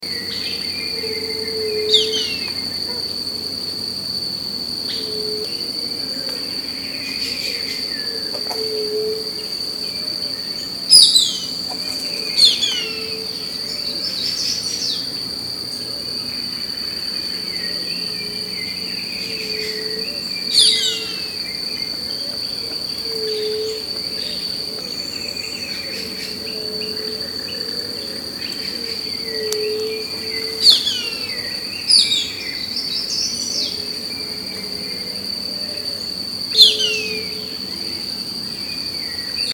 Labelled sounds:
Plumbeous Kite (Ictinia plumbea)
- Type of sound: call
- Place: campo mourao, paraná, Brazil
- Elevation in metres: 640
- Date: 2012-10-28 6:40
- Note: Semideciduous Seasonal Forest